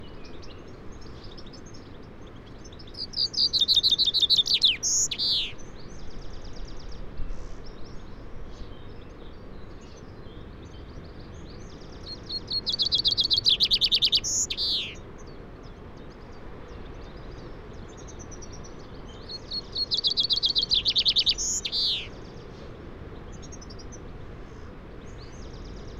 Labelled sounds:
Common Chaffinch (Fringilla coelebs)
- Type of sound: song
- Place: Inchydoney, Cork, County Cork, Ireland
- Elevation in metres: 40
- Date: 2022-06-03 08:00